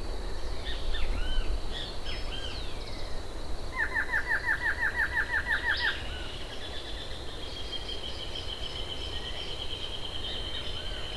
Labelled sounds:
Variable Antshrike (Thamnophilus caerulescens)
- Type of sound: song